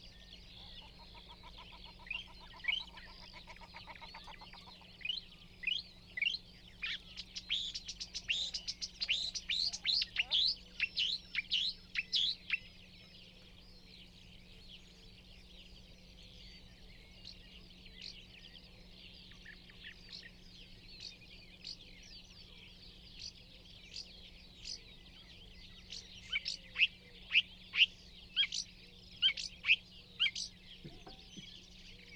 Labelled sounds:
Marsh Warbler (Acrocephalus palustris)
- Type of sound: song